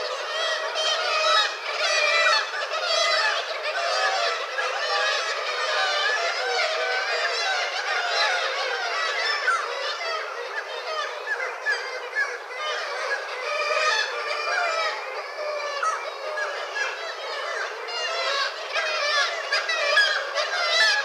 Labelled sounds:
Black-legged Kittiwake (Rissa tridactyla)